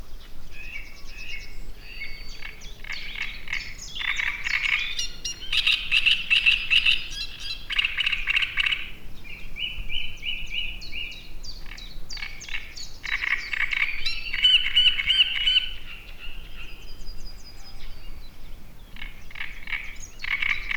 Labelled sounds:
Great Reed Warbler (Acrocephalus arundinaceus)
- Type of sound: song
- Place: Brandenburg (near Havelaue), Brandenburg, Germany
- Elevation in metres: 20
- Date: 2017-04-29 20:00